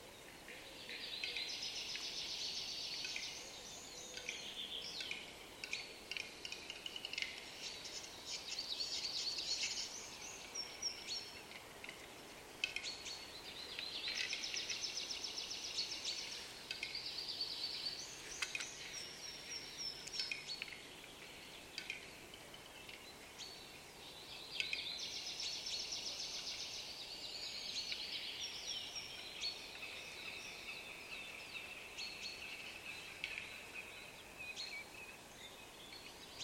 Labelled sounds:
Western Capercaillie (Tetrao urogallus)
- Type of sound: song